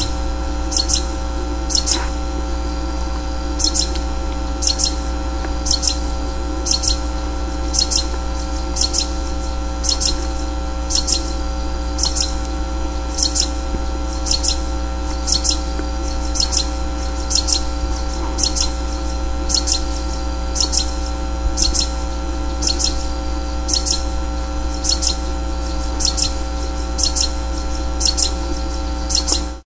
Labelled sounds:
Mexican Violetear (Colibri thalassinus)
- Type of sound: song
- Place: Abra Marancunca, Puno, Peru
- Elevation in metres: 2110
- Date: 2011-05-24 15:05
- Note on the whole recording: Perched 4 m. off ground on top of bare, isolated tree